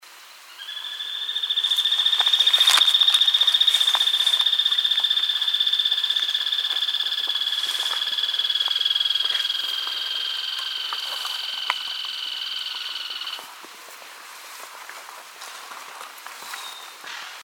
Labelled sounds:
Santa Marta Tapaculo (Scytalopus sanctaemartae)
- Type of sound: song
- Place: RNA El Dorado, Sierra de Santa Marta, Magdalena, Colombia
- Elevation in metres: 1800
- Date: 2007-02-10 07:53